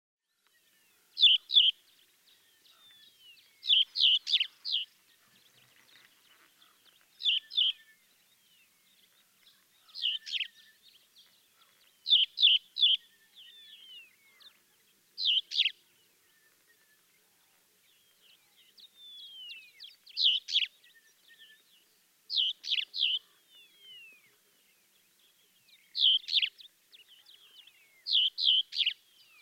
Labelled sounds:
Sickle-winged Chat (Emarginata sinuata)
- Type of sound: song
- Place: Akkerendam NR, Calvinia, Northern Cape, South Africa
- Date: 2017-09-22 07:00